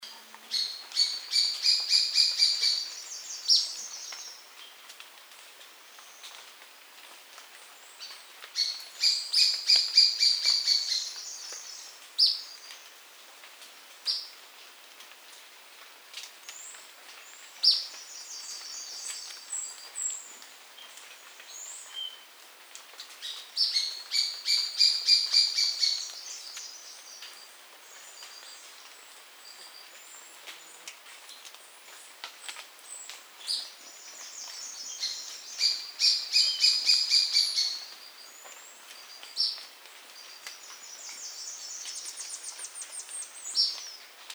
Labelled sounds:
Uniform Treehunter (Thripadectes ignobilis)
- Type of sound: song
- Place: Mashpi Road, Pichincha, Ecuador
- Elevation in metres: 1300
- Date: 2010-06-06 07:02